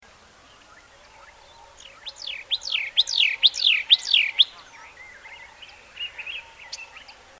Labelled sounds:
Rufous-bellied Tit (Melaniparus rufiventris)
- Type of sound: song
- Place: Mwekera Forestry College, Kitwe, Copperbelt, Zambia
- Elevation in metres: 1200
- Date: 2023-08-19